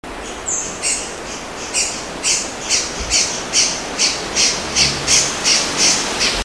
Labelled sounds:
McConnell's Flycatcher (Mionectes macconnelli)
- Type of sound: call?
- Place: Tafelberg, Suriname
- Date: 2005-03-28